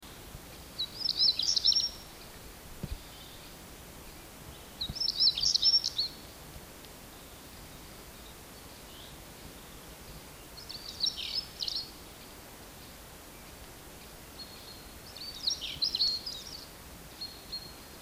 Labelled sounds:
European Stonechat (Saxicola rubicola)
- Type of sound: song
- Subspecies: rubicola
- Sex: male
- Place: Parentis-en-Born, Landes forest, Aquitaine, France
- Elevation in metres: 40
- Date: 2013-03-26 14:30
- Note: Recording not modified. Pine forest edge (Pinus). Song coming from low bushes on the side of the track